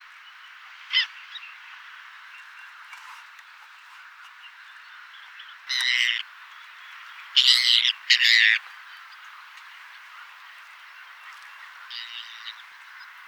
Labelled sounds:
Black Tern (Chlidonias niger)
- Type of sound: flight call, threat calls
- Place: Gorgova, Comuna Maliuc, Județul Tulcea, Romania
- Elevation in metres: 0
- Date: 2014-05-09 12:00